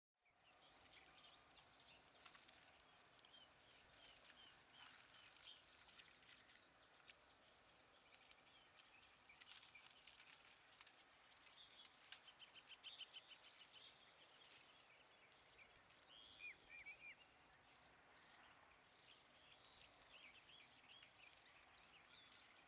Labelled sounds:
California Towhee (Melozone crissalis)
- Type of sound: begging call, call
- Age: juvenile
- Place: Monument Rd and nearby trails, Tijuana River Valley, San Diego, California, United States
- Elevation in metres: 10
- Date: 2019-06-18 08:32
- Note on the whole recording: calling juvenile following calling adult